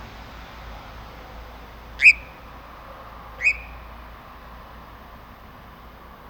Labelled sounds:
European Nightjar (Caprimulgus europaeus)
- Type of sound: nocturnal flight call
- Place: Elorrio, Bizkaia., Spain
- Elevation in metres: 240
- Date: 2023-09-09 21:59
- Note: Normalized to -3dB